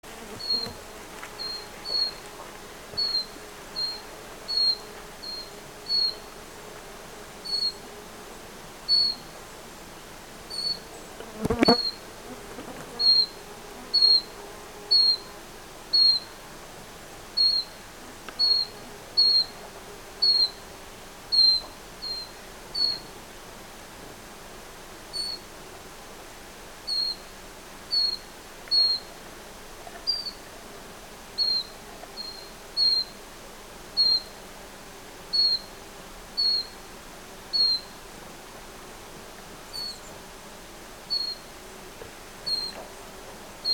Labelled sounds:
Common Chiffchaff (Phylloscopus collybita)
- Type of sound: alarm call
- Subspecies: tristis
- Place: Khonuu, Momskiy Natsional'nyy Ulus, Respublika Sakha (Yakutiya), Russian Federation
- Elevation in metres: 190
- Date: 2018-07-10 09:30